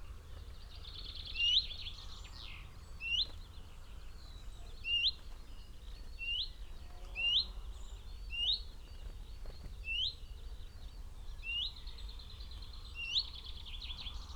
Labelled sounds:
Willow Warbler (Phylloscopus trochilus)